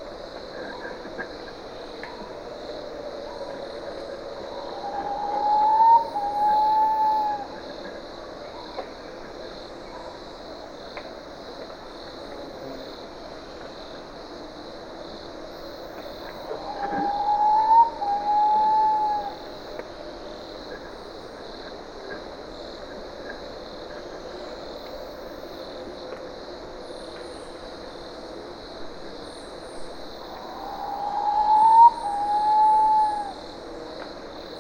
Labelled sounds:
Philippine Pitta (Erythropitta erythrogaster)
- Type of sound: song